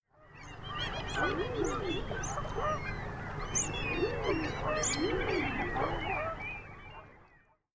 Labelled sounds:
European Rock Pipit (Anthus petrosus)
- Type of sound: flight call
- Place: Lövöbådan, Västerbottens län, Sweden
- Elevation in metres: 0
- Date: 2020-04-22 06:00